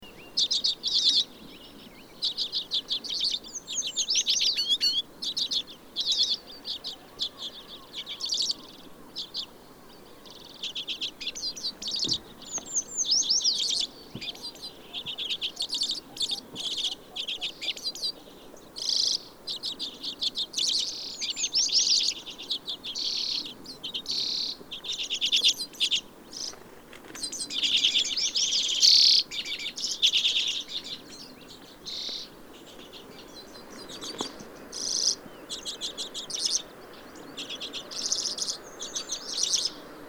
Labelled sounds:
Arctic Redpoll (Acanthis hornemanni)
- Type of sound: call
- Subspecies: exilipes
- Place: Kougarok road, Nome, Alaska, United States
- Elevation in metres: 40
- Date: 2018-05-31 09:00